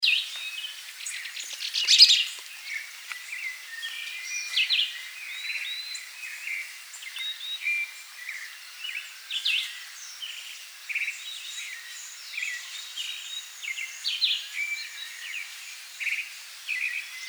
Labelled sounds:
Mouse-colored Tyrannulet (Phaeomyias murina)
- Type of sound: call, song
- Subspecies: murina
- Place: Araripe National Forest, Crato, Ceará State, Brazil
- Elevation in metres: 900
- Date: 2013-01-16 10:00